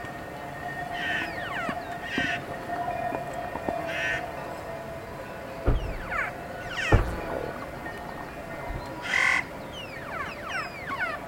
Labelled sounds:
Spotted Nutcracker (Nucifraga caryocatactes)
- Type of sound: begging call